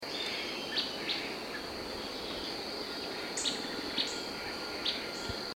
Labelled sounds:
Blackish Pewee (Contopus nigrescens)
- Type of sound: call
- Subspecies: canescens
- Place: Parauapebas, State of Pará, Brazil
- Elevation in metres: 200
- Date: 2019-09-19 07:30